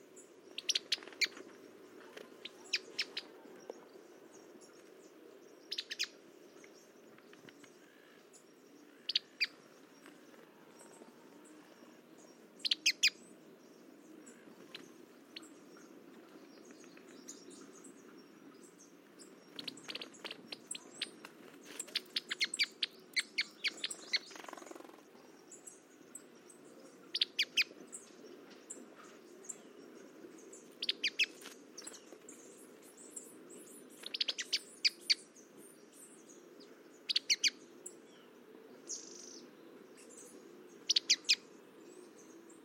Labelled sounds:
White-throated Tyrannulet (Mecocerculus leucophrys)
- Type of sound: call
- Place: Cesar, Manaure, Serranía del Perijá, arriba de El Cinco, Colombia
- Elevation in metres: 2750
- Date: 2016-12-14 10:30